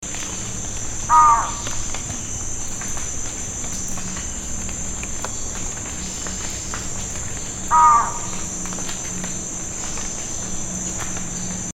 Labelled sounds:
Keel-billed Motmot (Electron carinatum)
- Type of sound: call
- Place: La Selva Biological Station, Costa Rica
- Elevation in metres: 60
- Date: 2016-12-01 14:43